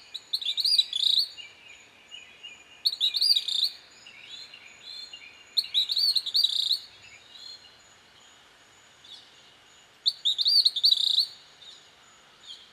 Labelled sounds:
Grey Kingbird (Tyrannus dominicensis)
- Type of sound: dawn song